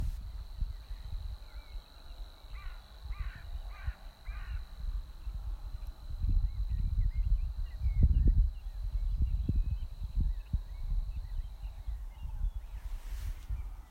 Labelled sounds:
Savi's Warbler (Locustella luscinioides)
- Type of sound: song
- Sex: male
- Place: Åbonäs, Säbysjön, Tranås kommun, Sweden
- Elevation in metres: 159
- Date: 2020-05-19 19:20
- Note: The second (or perhaps third) record for Tranås county, in a tall extensive reedbed